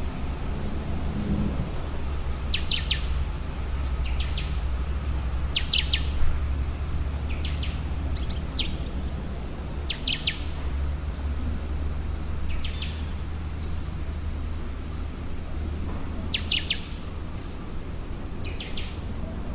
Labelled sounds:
Temminck's Seedeater (Sporophila falcirostris)
- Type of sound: song